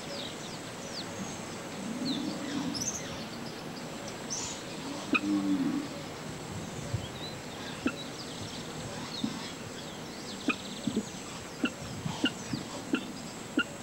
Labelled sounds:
Paint-billed Crake (Neocrex erythrops)
- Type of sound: song